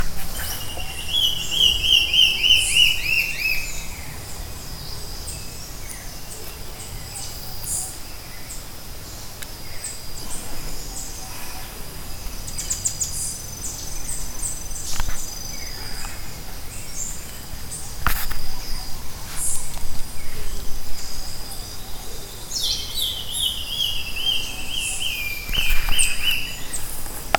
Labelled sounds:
Brown-billed Scythebill (Campylorhamphus pusillus)
- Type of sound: song
- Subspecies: borealis
- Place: El Copal Reserve, Costa Rica
- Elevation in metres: 1000
- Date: 2020-03-12 09:30